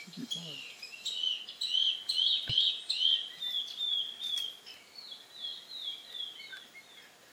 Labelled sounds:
Dusky-capped Woodcreeper (Lepidocolaptes fuscicapillus)
- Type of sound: alarm call
- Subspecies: layardi
- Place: Sinop, Cascalheiras - Mato Grosso, Brazil
- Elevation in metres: 340
- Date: 2022-09-18 9:43
- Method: in the hand
- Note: Região de mata secundária, com terreno cascalhoso e floresta já bem recuperada com várias árvores altas. Poderia ser uma Mãe de taoca de cara branca (Rhegmatorhina gymnops)?